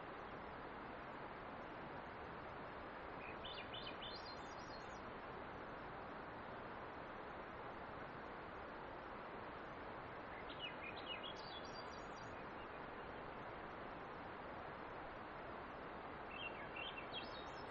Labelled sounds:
Swainson's Thrush (Catharus ustulatus)
- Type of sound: song